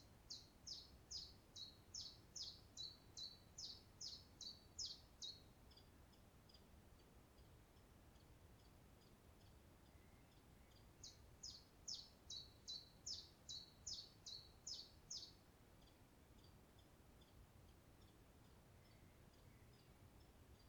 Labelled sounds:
Common Chiffchaff (Phylloscopus collybita)